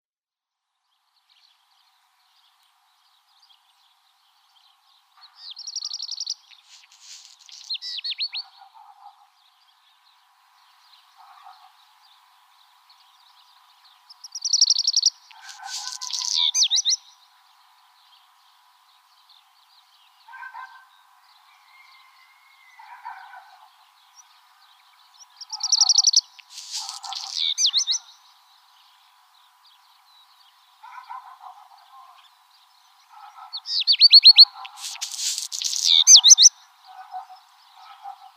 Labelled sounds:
Black Redstart (Phoenicurus ochruros)
- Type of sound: call, song
- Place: Gmina Lwówek (near Bródki), nowotomyski, wielkopolskie, Poland
- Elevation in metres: 90
- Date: 2017-04-28 12:00